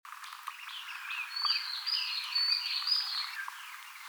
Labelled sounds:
Cinnamon-chested Bee-eater (Merops oreobates)
- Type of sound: call
- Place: Nykaweri Forest, Narok County, Kenya
- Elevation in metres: 1800
- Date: 2017-03-24 11:30